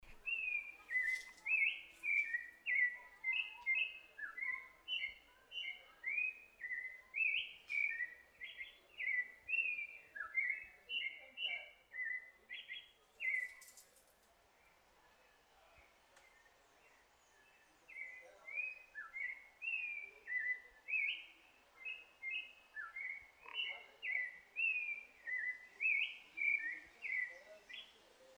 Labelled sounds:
Clay-colored Thrush (Turdus grayi)
- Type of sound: song
- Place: Heredia, Heredia, Heredia Province, Costa Rica
- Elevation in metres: 1100
- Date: 2014-04-02 08:30